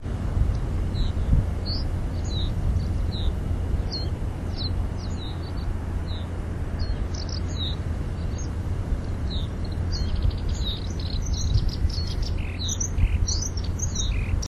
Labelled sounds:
Common Reed Bunting (Emberiza schoeniclus)
- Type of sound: call
- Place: Nemuro-shi, Hokkaidō, Japan
- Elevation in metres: 0
- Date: 2013-06-13 07:00